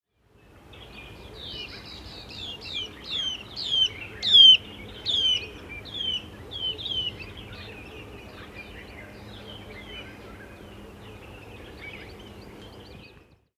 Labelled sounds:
Cape White-eye (Zosterops virens)
- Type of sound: call
- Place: Makhado Local Municipality (near Louis Trichardt), Vhembe District Municipality, Limpopo, South Africa
- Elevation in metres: 1100
- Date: 2023-09-11 07:30